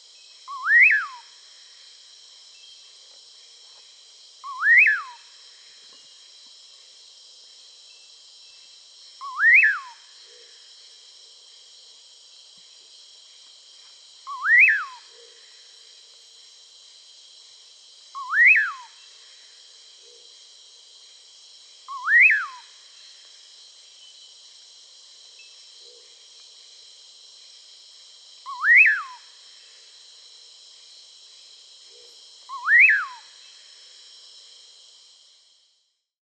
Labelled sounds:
Pauraque (Nyctidromus albicollis)